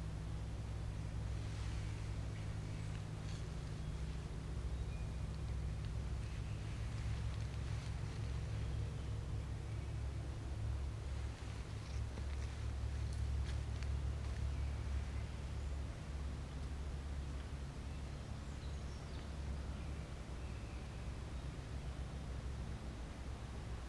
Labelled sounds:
Rufous-browed Wren (Troglodytes rufociliatus)
- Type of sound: song